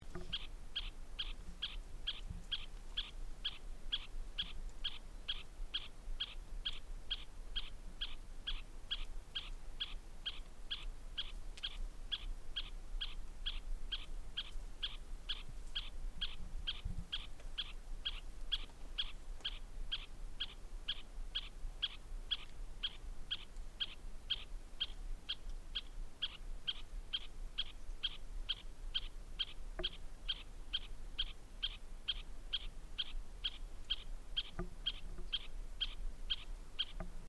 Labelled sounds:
Puna Tapaculo (Scytalopus simonsi)
- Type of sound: song
- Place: Abra Malaga (Polylepis woodland), Peru
- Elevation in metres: 4200
- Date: 2011-11-12 7:20